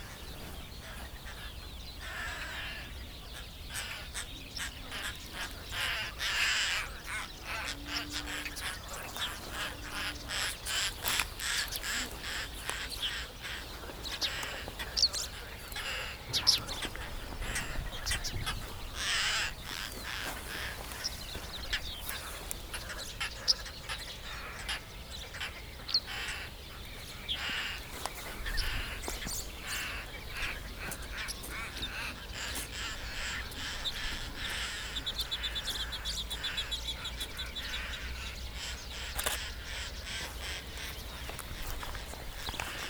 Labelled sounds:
European Roller (Coracias garrulus)